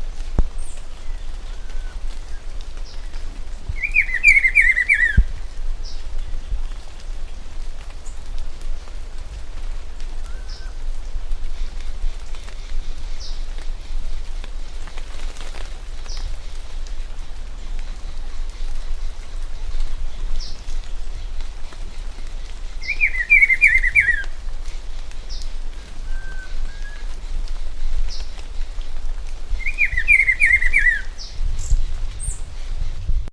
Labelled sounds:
Black-billed Peppershrike (Cyclarhis nigrirostris)
- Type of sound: song